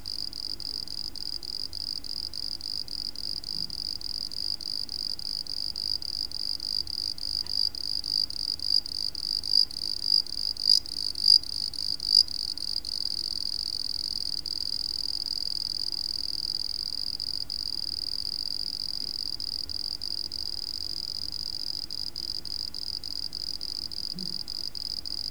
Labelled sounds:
Tinkling leaf-runner (Homoeoxipha lycoides)
- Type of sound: courtship song
- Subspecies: lycoides
- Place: Chiang Mai, Amphoe Hangdong, Khumphaya, Thailand
- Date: 1998-12-25 07:00